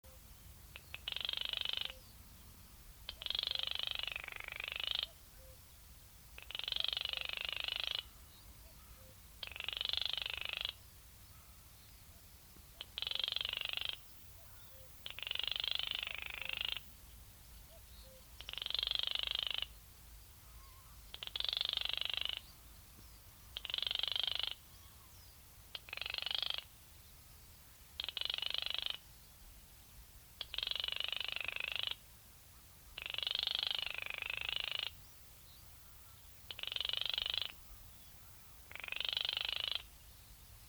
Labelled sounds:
Baillon's Crake (Zapornia pusilla)
- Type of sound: song
- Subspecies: intermedia
- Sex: male
- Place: Naardermeer, Naarden, Netherlands
- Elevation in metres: 0
- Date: 2005-06-03 08:00